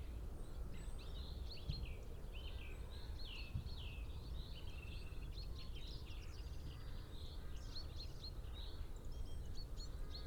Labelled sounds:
Yellowhammer (Emberiza citrinella)
- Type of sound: song